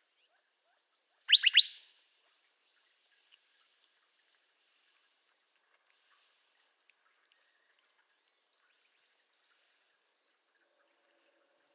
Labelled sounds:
Curve-billed Thrasher (Toxostoma curvirostre)